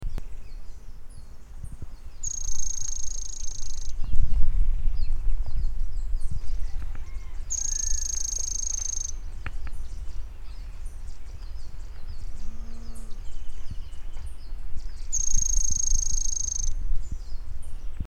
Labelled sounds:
White-sided Flowerpiercer (Diglossa albilatera)
- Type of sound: call, song
- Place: R. N. Rio Blanco, Caldas, Colombia
- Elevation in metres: 2800
- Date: 2008-02-11 11:20
- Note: Commonly heard song (rather similar to Cinnamon Fly)